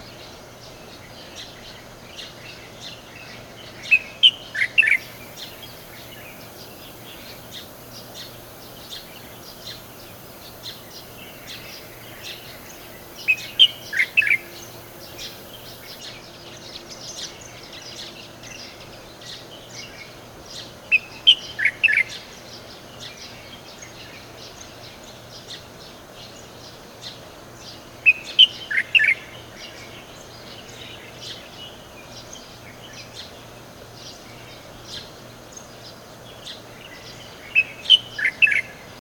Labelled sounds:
Light-vented Bulbul (Pycnonotus sinensis)
- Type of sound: song